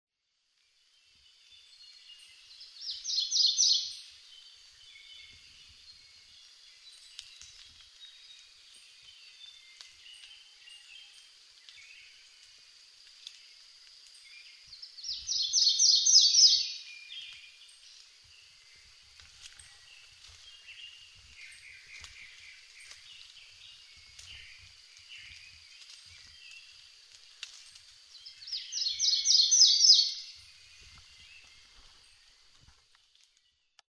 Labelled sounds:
Slate-throated Whitestart (Myioborus miniatus)
- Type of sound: song
- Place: Juayua, Sonsonate, El Salvador
- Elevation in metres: 1800
- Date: 2016-06-25 14:00